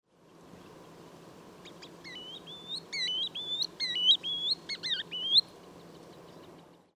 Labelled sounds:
Green Sandpiper (Tringa ochropus)
- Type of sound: flight call, song
- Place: Pietkowo, Podlaskie Voivodeship, Poland
- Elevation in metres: 130
- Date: 2021-04-09 18:00